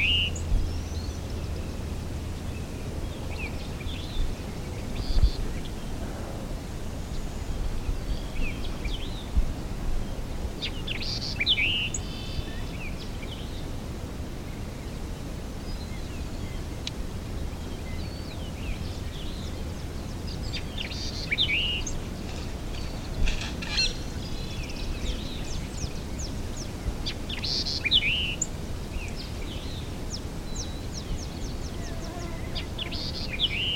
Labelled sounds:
White-eyed Vireo (Vireo griseus)
- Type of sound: song